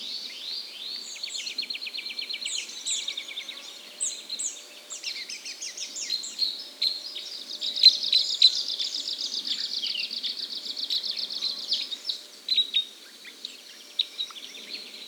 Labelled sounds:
Olive-backed Pipit (Anthus hodgsoni)
- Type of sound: flight call
- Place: Kabansk, Kabansky District, Buryatiya Republits, Russian Federation
- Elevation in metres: 460
- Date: 2019-06-21 05:00